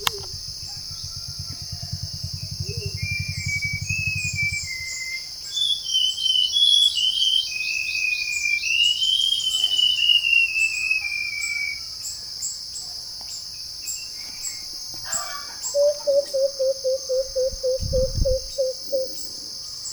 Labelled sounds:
Black Shama (Copsychus cebuensis)
- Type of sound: song
- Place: Nug As Alcoy Cebu, Philippines
- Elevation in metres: 150
- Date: 2018-06-02 08:30